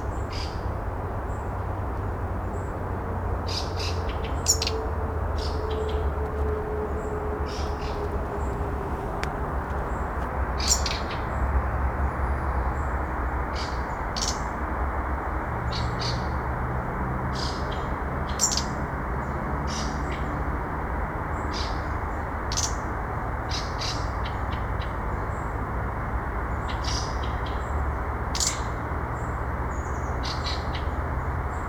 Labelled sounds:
Thrush Nightingale (Luscinia luscinia)
- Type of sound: begging call